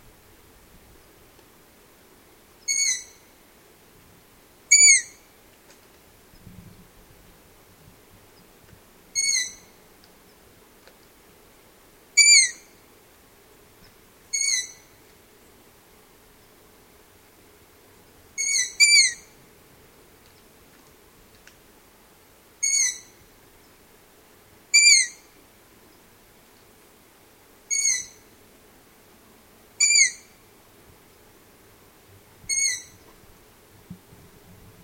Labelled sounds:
Long-eared Owl (Asio otus)
- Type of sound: begging call